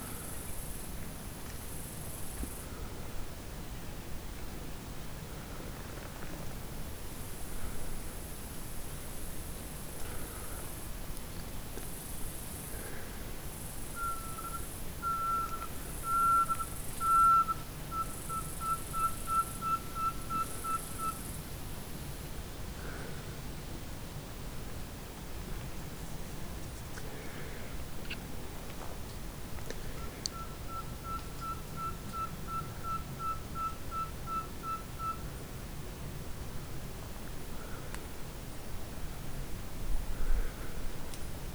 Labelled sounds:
Andean Pygmy Owl (Glaucidium jardinii)
- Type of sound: song